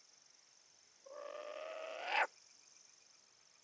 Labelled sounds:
Short-eared Owl (Asio flammeus)
- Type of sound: call
- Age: adult
- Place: Lawki Swamp, Biebrza NP, Gm. Trzcianne, moniecki, podlaskie, Poland
- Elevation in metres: 100
- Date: 2020-06-20 21:40
- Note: open swamp, automatic record, probably adult female